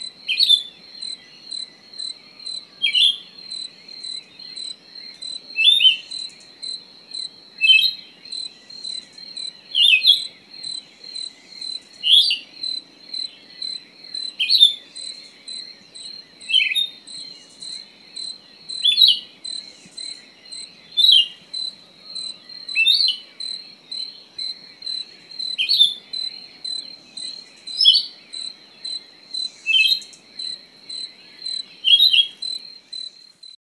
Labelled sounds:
Maranon Thrush (Turdus maranonicus)
- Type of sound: song